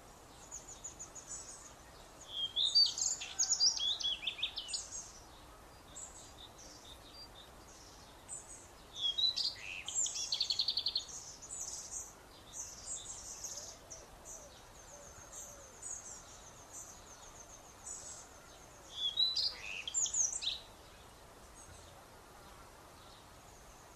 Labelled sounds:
Common Redstart (Phoenicurus phoenicurus)
- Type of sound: song